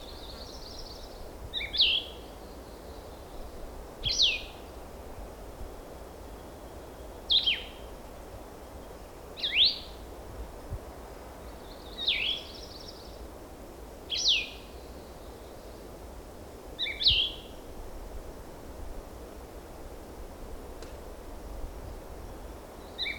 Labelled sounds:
Cassin's Vireo (Vireo cassinii)
- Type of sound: song